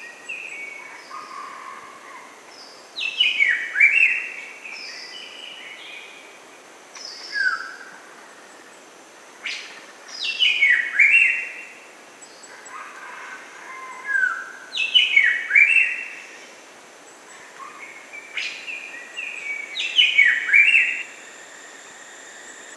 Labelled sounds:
Balicassiao (Dicrurus balicassius)
- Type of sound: song